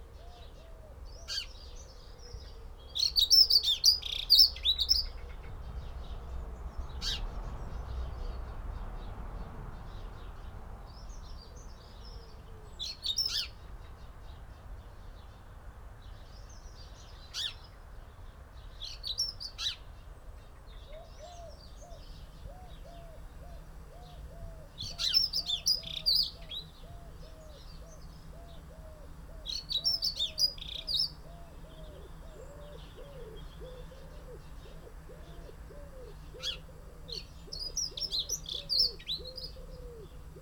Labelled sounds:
Dunnock (Prunella modularis)
- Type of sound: song